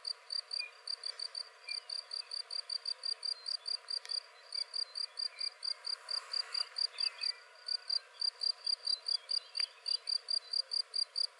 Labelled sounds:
Field Cricket (Gryllus campestris)
- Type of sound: song